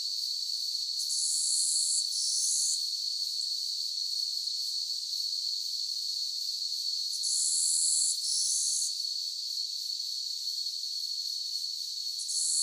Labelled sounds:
Orange-billed Sparrow (Arremon aurantiirostris)
- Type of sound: song